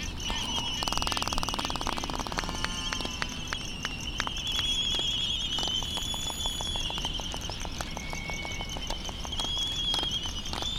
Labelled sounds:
Laysan Albatross (Phoebastria immutabilis)